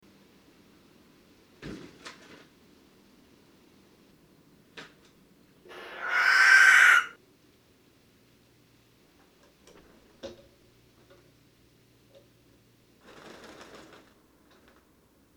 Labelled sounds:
Western Barn Owl (Tyto alba)
- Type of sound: call, song
- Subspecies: alba
- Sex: female, male
- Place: North Norfolk District (near Holt), Norfolk, England, United Kingdom
- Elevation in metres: 60
- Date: 2013-07-09 00:00
- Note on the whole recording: The equipment is deployed in the evening and retrieved in the morning. Recording has been made throughout the night and then cut together. This couple had no chicks. The birds have been seen from the place of safety